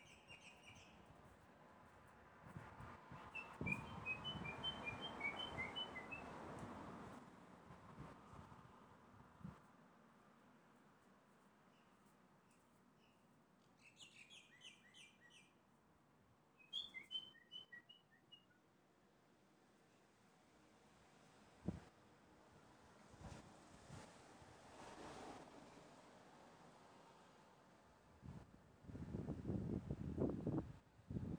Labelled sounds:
Common Myna (Acridotheres tristis)
- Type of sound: song